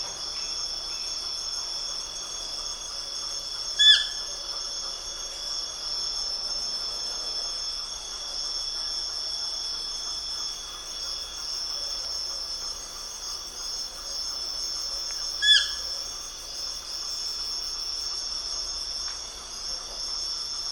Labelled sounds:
Stygian Owl (Asio stygius)
- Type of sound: call